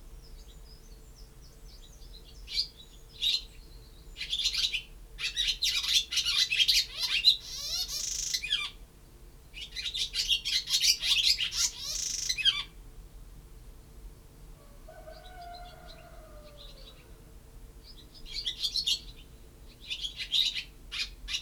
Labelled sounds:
Barn Swallow (Hirundo rustica)
- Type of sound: call